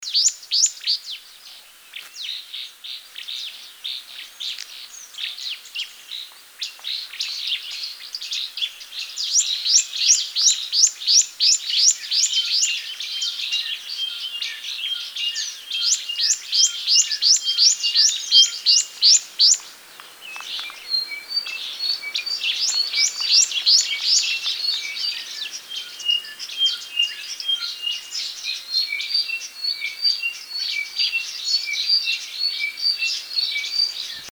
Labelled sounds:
Churring Cisticola (Cisticola njombe)
- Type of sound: song
- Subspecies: mariae
- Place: Manyenjere forest area, Nyika NP, Chama, Northern Province, Zambia
- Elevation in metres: 2100
- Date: 2015-12-01 09:37